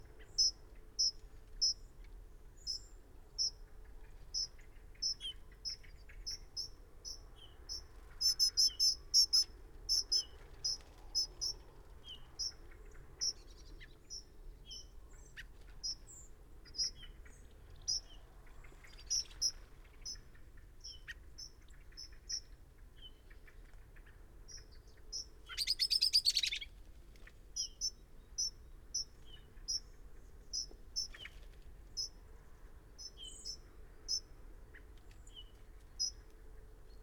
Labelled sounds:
Dunnock (Prunella modularis)
- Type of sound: call
- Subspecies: occidentalis
- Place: Ryedale District (near West Lutton), North Yorkshire, England, United Kingdom
- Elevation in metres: 90
- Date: 2018-12-02 08:36